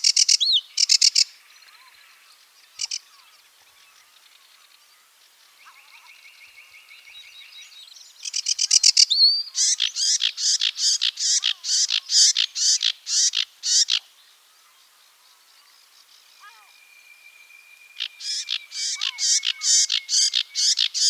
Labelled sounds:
Sedge Warbler (Acrocephalus schoenobaenus)
- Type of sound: song